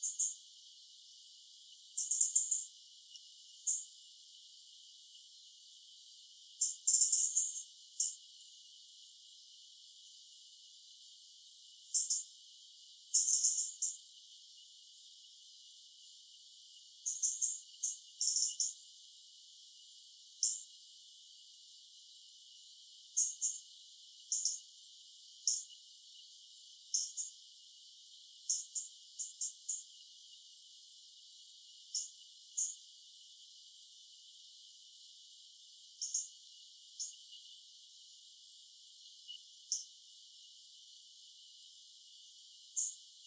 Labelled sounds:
Hawfinch (Coccothraustes coccothraustes)